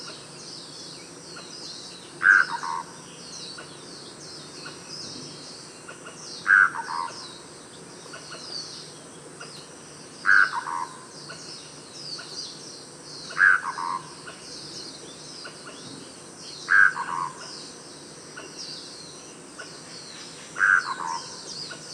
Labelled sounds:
Taiwan Scimitar Babbler (Pomatorhinus musicus)
- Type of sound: song